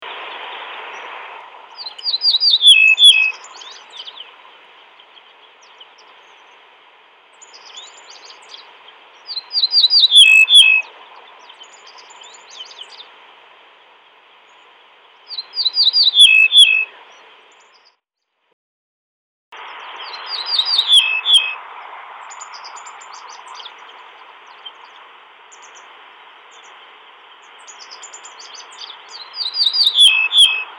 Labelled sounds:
Ortolan Bunting (Emberiza hortulana)
- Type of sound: song
- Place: China N Fuyun, Altai mountains, Xinjiang Province, China
- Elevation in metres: 1450
- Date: 2011-05-18 09:00